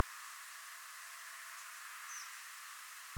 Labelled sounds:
Tree Pipit (Anthus trivialis)
- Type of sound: flight call
- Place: Maarn, Utrechtse Heuvelrug, Utrecht, Netherlands
- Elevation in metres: 10
- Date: 2018-08-06 04:30